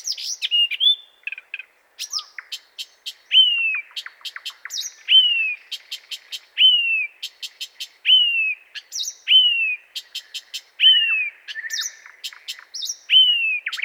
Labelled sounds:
Blyth's Reed Warbler (Acrocephalus dumetorum)
- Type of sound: song